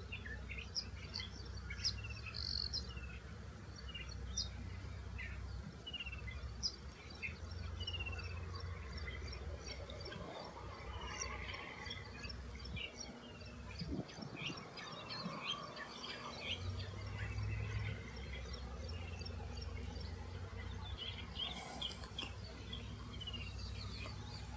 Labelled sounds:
Basra Reed Warbler (Acrocephalus griseldis)
- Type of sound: song